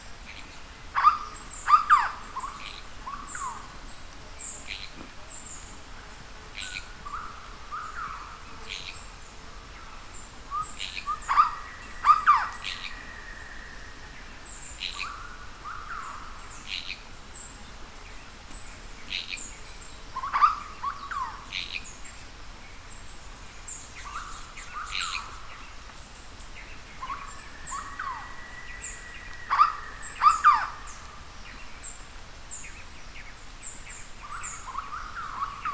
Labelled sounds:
Hooded Berryeater (Carpornis cucullata)
- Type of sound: song
- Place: Intervales National Park, Sao Paulo, Brazil
- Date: 2004-08-06 08:30
- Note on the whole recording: ID certainty 100%. (Archiv. tape 331 side B track 44 seq. A)